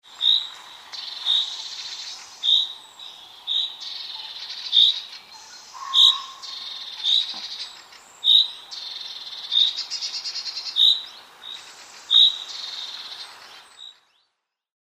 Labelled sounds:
Common Chaffinch (Fringilla coelebs)
- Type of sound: call
- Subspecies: coelebs
- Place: Złotoryja (near Kopacz), Powiat złotoryjski, Dolnośląskie, Poland
- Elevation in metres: 180
- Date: 2022-04-16 16:00